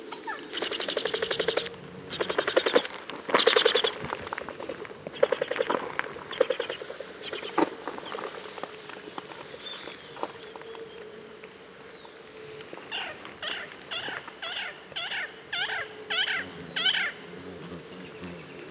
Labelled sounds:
Cream-backed Woodpecker (Campephilus leucopogon)
- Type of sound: call, duet
- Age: adult
- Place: Porto Murtinho, Mato Grosso do Sul, Brazil
- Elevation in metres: 120
- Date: 2023-11-19 09:00